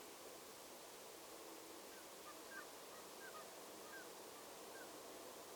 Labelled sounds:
Common Scoter (Melanitta nigra)
- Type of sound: flight call, nocturnal flight call
- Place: Tjele, Viborg Municipality, Central Denmark Region, Denmark
- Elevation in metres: 10
- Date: 2021-12-17 04:00